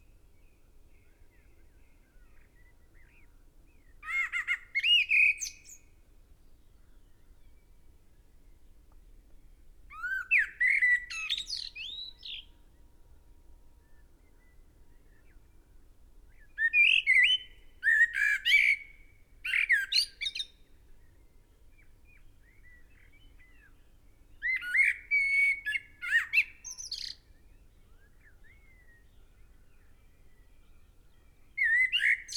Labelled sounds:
Common Blackbird (Turdus merula)
- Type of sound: song